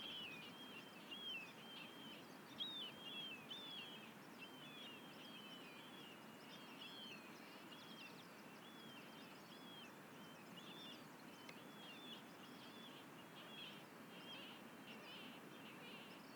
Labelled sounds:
Marbled Murrelet (Brachyramphus marmoratus)